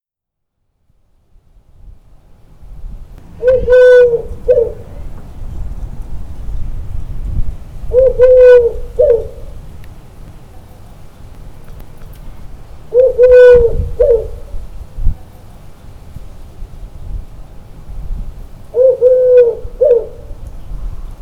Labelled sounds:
Eurasian Collared Dove (Streptopelia decaocto)
- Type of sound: call
- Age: adult
- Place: Corigliano-Rossano (near Rossano Stazione), Provincia di Cosenza, Calabria, Italy
- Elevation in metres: 80
- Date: 2023-08-12 14:28